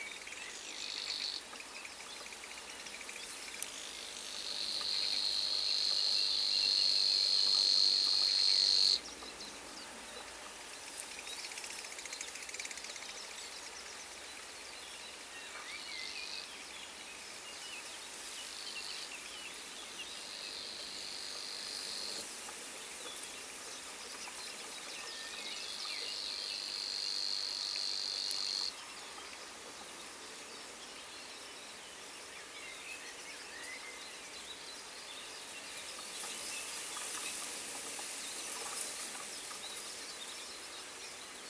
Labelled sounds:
Savi's Warbler (Locustella luscinioides)